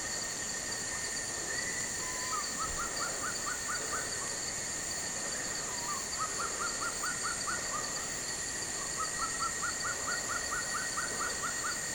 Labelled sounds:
Pale-vented Bush-hen (Amaurornis moluccana)
- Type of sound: call